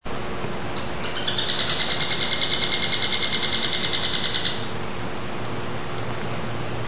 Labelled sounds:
Little Woodpecker (Veniliornis passerinus)
- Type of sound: song
- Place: Ubajara, Ceará state, Brazil
- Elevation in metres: 840
- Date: 2005-09-20 08:40